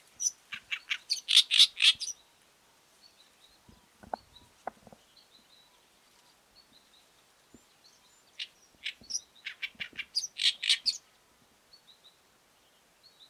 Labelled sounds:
Oriental Reed Warbler (Acrocephalus orientalis)
- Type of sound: song